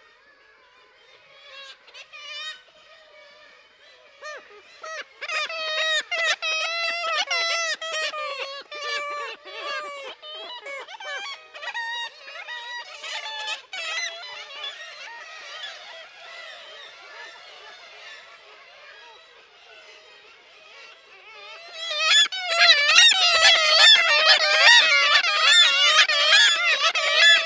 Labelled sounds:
Black-legged Kittiwake (Rissa tridactyla)
- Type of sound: call